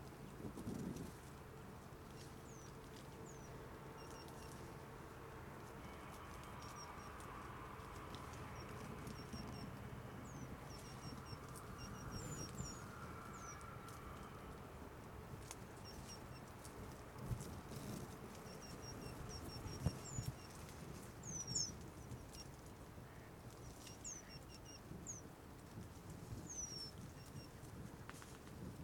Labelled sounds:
Eurasian Penduline Tit (Remiz pendulinus)
- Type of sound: call